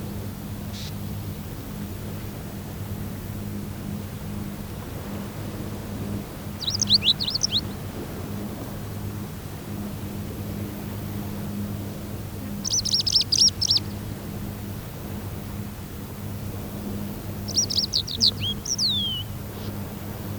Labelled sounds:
Eurasian Skylark (Alauda arvensis)